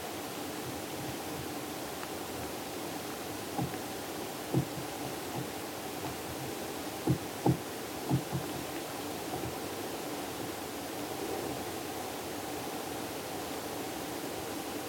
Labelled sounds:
Black Woodpecker (Dryocopus martius)
- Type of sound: drumming